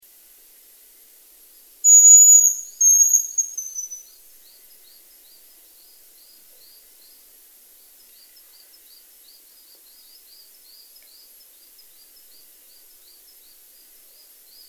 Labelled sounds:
Hazel Grouse (Tetrastes bonasia)
- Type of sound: call, song
- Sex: male
- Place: Furnes, Hosbjor, county of Hedmark, Norway
- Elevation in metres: 420
- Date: 2013-03-13 15:00